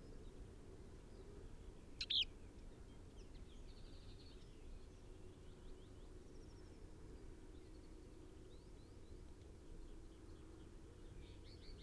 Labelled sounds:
Lesser Whitethroat (Curruca curruca)
- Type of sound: song